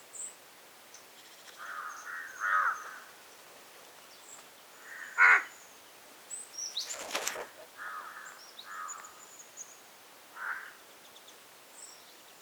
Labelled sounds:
Indian Jungle Crow (Corvus culminatus)
- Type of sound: call